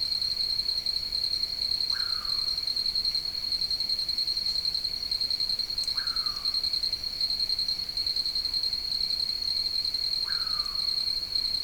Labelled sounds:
Ocellated Poorwill (Nyctiphrynus ocellatus)
- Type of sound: song